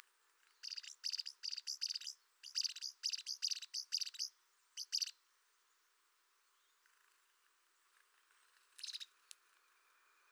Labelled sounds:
Rufous-breasted Chat-Tyrant (Ochthoeca rufipectoralis)
- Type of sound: dawn song, song
- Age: adult
- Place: Chuspipata, La Paz, Bolivia
- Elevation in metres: 3000
- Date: 2023-12-18 06:01
- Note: time between the first songs and the last shortened by about 15 seconds